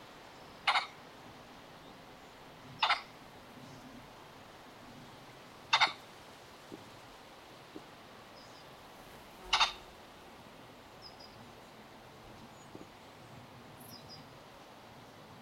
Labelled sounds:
Common Pheasant (Phasianus colchicus)
- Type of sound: call